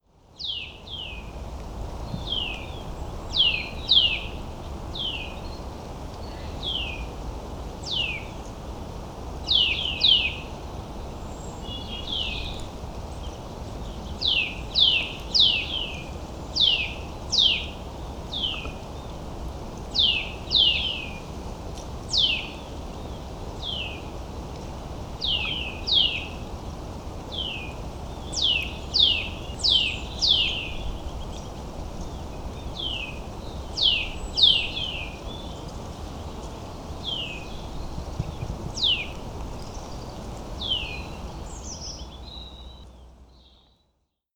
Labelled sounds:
Eurasian Nuthatch (Sitta europaea)
- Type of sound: song
- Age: adult
- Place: Cerchiara di Calabria, Province of Cosenza, Calabria, Italy
- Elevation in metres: 1100
- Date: 2022-03-27 13:28